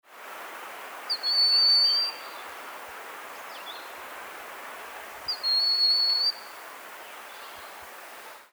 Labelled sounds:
Broad-winged Hawk (Buteo platypterus)
- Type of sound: call
- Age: adult
- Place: Parc national du Fjord-du-Saguenay (Baie-Sainte-Marguerite), La Haute-Côte-Nord, Québec, Canada
- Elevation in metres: 200
- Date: 2019-06-16 07:34